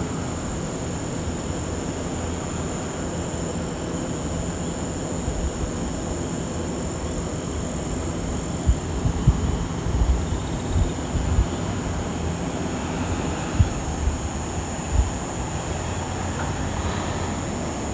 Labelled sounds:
Puerto Rican Red-eyed Frog (Eleutherodactylus antillensis)